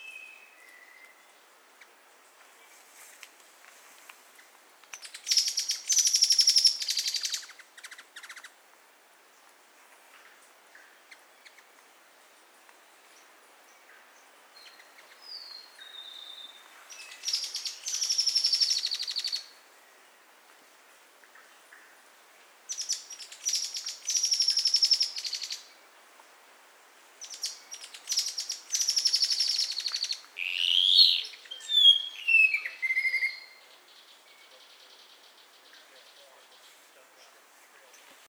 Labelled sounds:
Yellowhead (Mohoua ochrocephala)